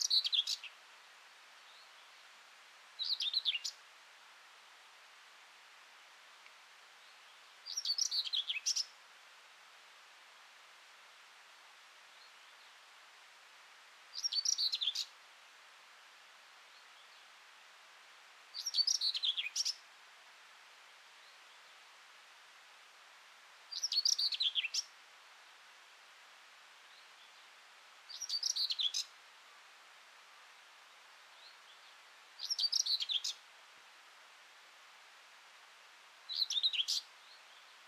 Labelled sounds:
Common Whitethroat (Curruca communis)
- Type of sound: song